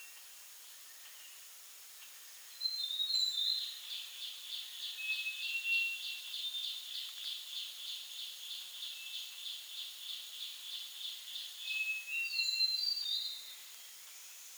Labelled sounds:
Uganda Woodland Warbler (Phylloscopus budongoensis)
- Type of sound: call